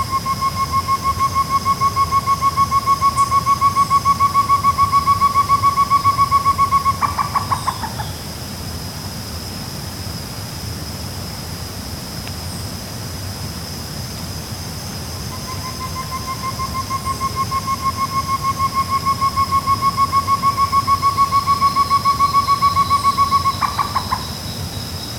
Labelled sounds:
Short-tailed Antthrush (Chamaeza campanisona)
- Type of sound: song